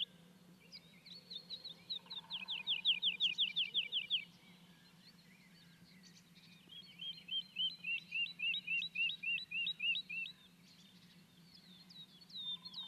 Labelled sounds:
Woodlark (Lullula arborea)
- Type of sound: song